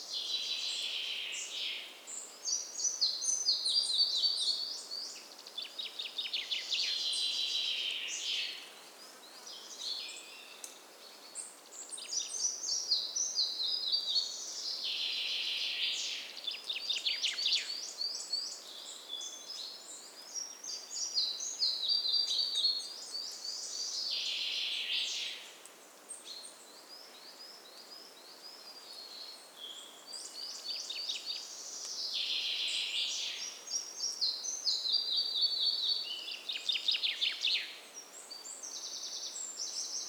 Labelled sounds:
Red-breasted Flycatcher (Ficedula parva)
- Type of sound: song